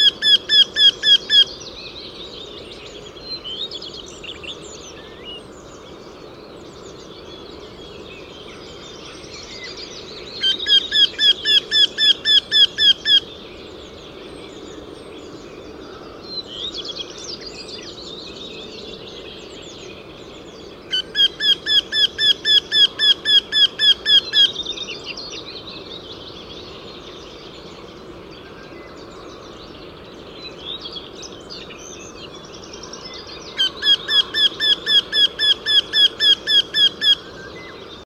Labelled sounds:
Eurasian Wryneck (Jynx torquilla)
- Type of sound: song